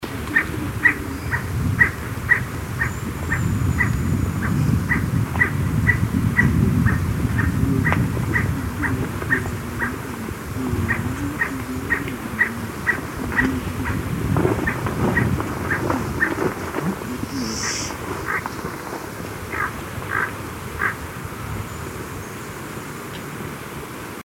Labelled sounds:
Black-throated Toucanet (Aulacorhynchus atrogularis)
- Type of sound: song
- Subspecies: cyanolaemus
- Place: Loja: Cajanuma, Ecuador
- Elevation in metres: 2650
- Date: 1992-09-01 9:40